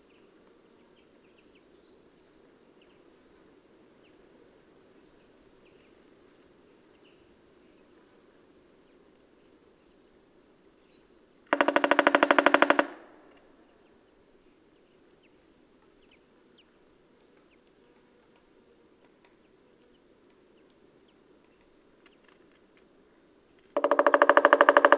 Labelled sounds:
Eurasian Three-toed Woodpecker (Picoides tridactylus)
- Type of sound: drumming